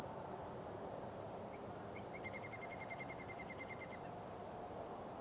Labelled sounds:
Little Grebe (Tachybaptus ruficollis)
- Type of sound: nocturnal flight call
- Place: Kuurne, West-Vlaanderen, Vlaanderen, Belgium
- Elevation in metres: 10
- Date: 2020-05-06 03:00